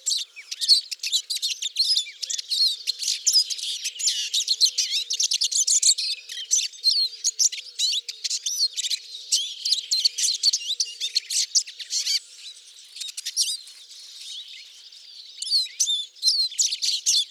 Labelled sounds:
Eurasian Siskin (Spinus spinus)
- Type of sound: song